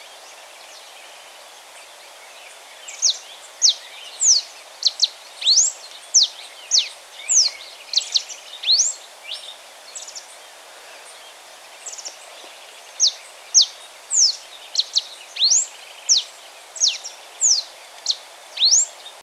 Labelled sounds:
Ringed Warbling Finch (Microspingus torquatus)